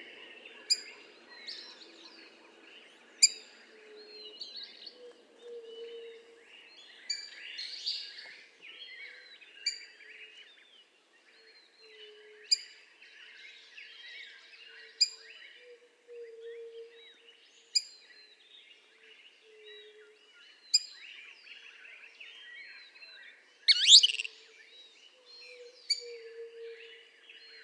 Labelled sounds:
Thick-billed Kingbird (Tyrannus crassirostris)
- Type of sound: call